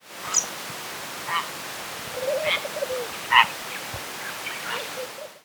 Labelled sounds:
African Hoopoe (Upupa africana)
- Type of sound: call
- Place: Klerksdorp, Southern DC, North West, South Africa
- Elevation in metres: 1400
- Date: 2019-06-07 10:00
- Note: Only bird seen at source of sound was an African Hoopoe. Could this be a different call o theirs?